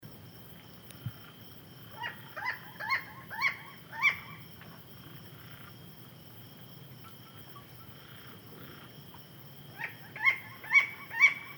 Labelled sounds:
Tawny Owl (Strix aluco)
- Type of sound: call
- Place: Ervedal, Avis, Portalegre, Portugal
- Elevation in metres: 200
- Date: 2019-08-07 23:00
- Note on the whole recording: Editing: High-pass filter, some amplification. Equipment: Olympus LS-12 digital recorder with an internal microphone